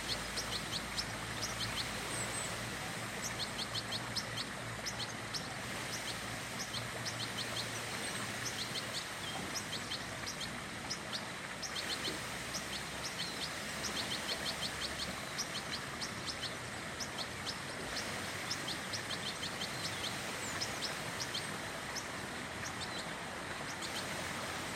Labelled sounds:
European Goldfinch (Carduelis carduelis)
- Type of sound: call